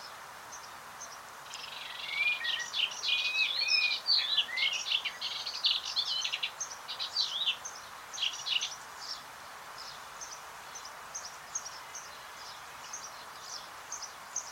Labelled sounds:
Melodious Warbler (Hippolais polyglotta)
- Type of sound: song